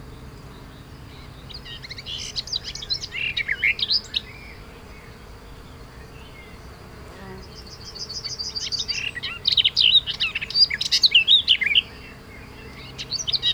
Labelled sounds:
Garden Warbler (Sylvia borin)